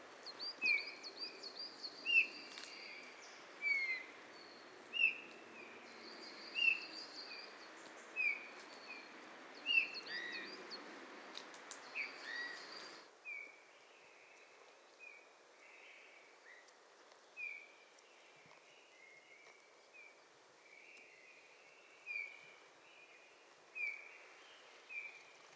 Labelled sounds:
Eurasian Bullfinch (Pyrrhula pyrrhula)